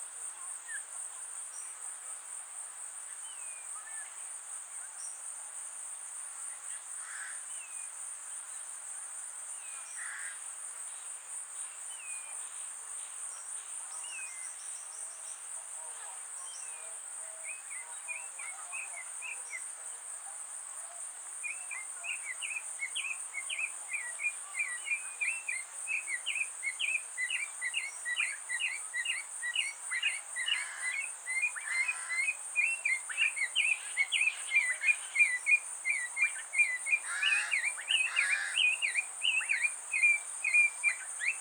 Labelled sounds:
African Thrush (Turdus pelios)
- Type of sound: song